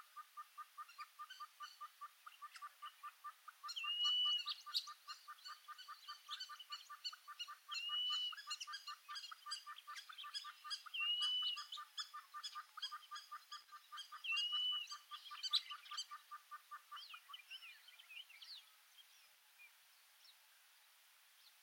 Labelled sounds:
Blue-naped Mousebird (Urocolius macrourus)
- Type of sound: call